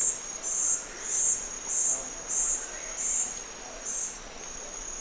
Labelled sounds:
Pale Flycatcher (Melaenornis pallidus)
- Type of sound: begging call
- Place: Kibale Foresst National Park, Bunyoro, Uganda
- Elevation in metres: 1300
- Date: 2018-07-20 00:00